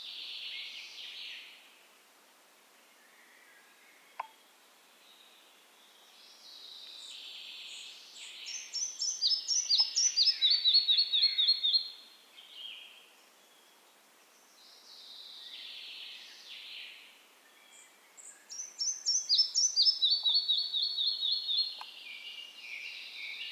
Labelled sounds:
Red-breasted Flycatcher (Ficedula parva)
- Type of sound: song